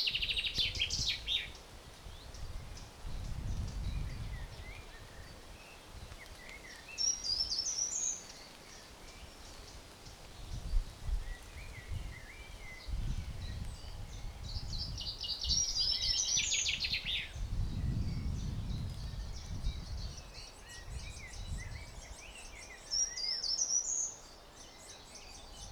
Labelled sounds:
Short-toed Treecreeper (Certhia brachydactyla)
- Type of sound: song